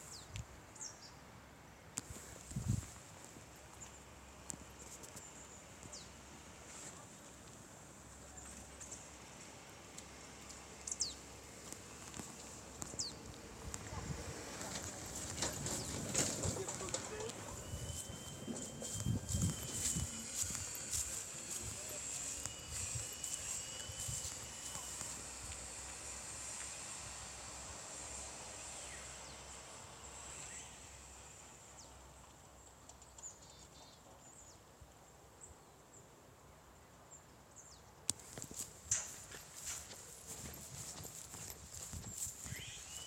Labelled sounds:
Marsh Tit (Poecile palustris)
- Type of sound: call
- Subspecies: palustris
- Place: Gmina Kęty (near Kęty), Powiat oświęcimski, Małopolskie, Poland
- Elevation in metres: 280
- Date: 2022-11-14 14:30